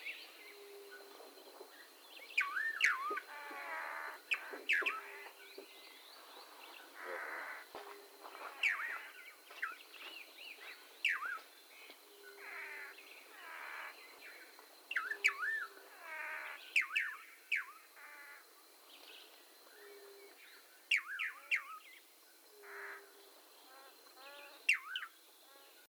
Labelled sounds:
Blue Manakin (Chiroxiphia caudata)
- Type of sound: song